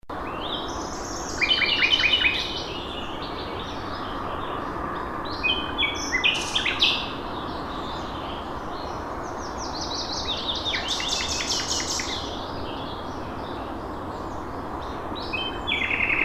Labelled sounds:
Common Nightingale (Luscinia megarhynchos)
- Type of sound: song
- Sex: male
- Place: Helsinki, Helsinki, Uusimaa, Finland
- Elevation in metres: 20
- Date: 2016-05-21 06:30